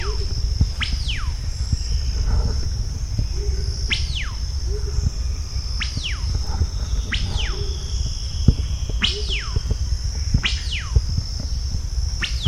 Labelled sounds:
Bare-faced Curassow (Crax fasciolata)
- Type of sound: alarm call
- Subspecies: pinima
- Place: Centro Novo do Maranhão, Maranhão, Brazil
- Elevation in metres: 90
- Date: 2017-11-16 06:30